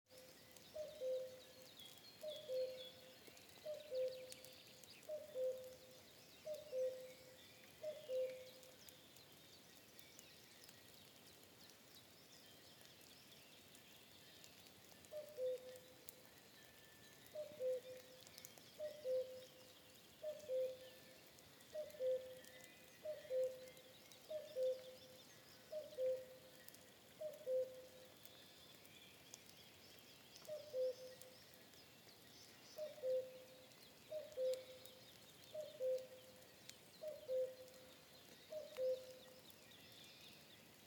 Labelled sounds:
Common Cuckoo (Cuculus canorus)
- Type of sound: song
- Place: San Giovanni in Fiore, Province of Cosenza, Calabria, Italy
- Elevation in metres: 1300
- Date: 2023-04-18 15:50